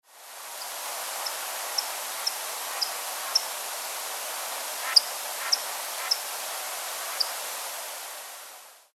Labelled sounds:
Scissor-tailed Nightjar (Hydropsalis torquata)
- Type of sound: song
- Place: Punta del Este, Maldonado, Uruguay
- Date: 2005-02-16